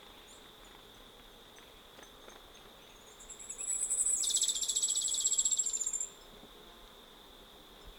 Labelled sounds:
Common Bush Tanager (Chlorospingus flavopectus)
- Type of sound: call
- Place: Florida, Departamento de Santa Cruz, Bolivia
- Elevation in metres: 2100
- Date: 2021-03-10 07:20
- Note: in high Elfen Yungas forest. Daniel Lane thinks that it is a Common Bush Tanager